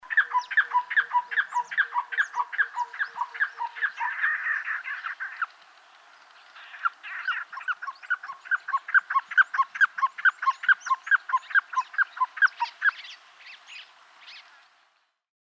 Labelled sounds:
Black-billed Barbet (Lybius guifsobalito)
- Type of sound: duet, song
- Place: Jemma Valley, Ethiopia
- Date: 2015-12-01 17:00